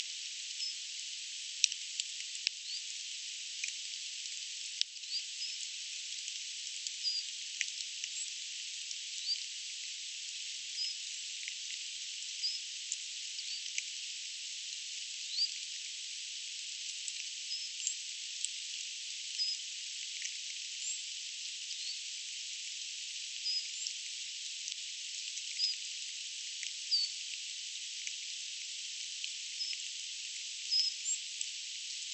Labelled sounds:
Coal Tit (Periparus ater)
- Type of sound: call
- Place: Augsburg, Haunstetten-Ost, Siebentischwald, Germany
- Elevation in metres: 500
- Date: 2015-12-31 12:00